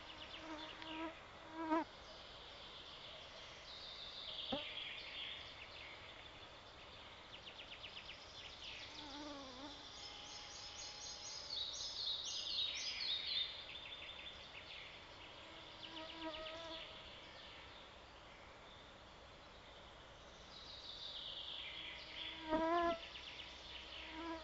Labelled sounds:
Red-breasted Flycatcher (Ficedula parva)
- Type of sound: song